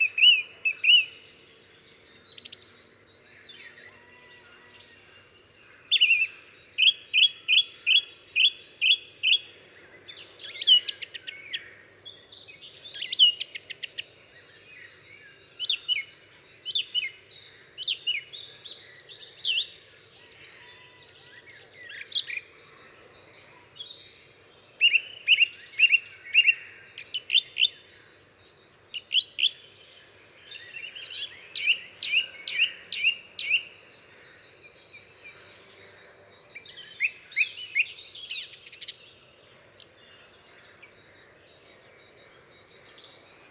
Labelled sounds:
Song Thrush (Turdus philomelos)
- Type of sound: song